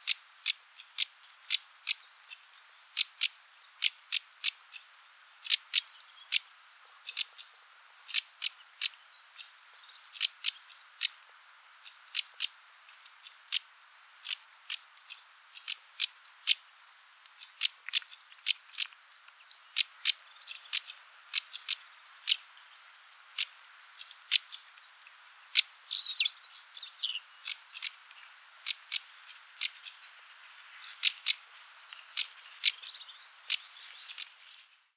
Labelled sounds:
European Stonechat (Saxicola rubicola)
- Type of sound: alarm call